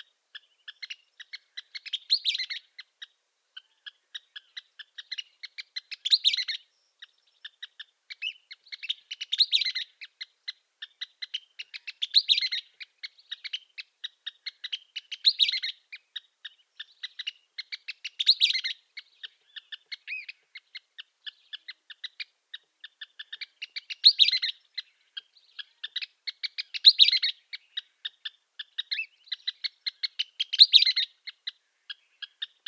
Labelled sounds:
Western Kingbird (Tyrannus verticalis)
- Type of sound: dawn song